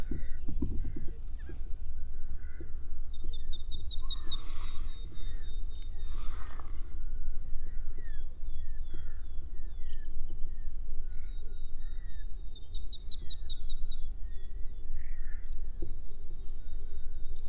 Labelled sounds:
Pine Bunting (Emberiza leucocephalos)
- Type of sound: call, song
- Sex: male
- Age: adult
- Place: Bogdain Khid, Bayanzu'rx, Ulaanbaatar, Mongolia
- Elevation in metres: 1700
- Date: 2023-05-22 06:08